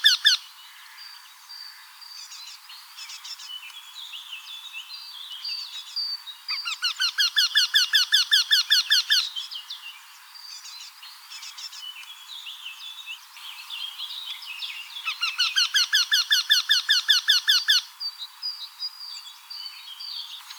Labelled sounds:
Eurasian Wryneck (Jynx torquilla)
- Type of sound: song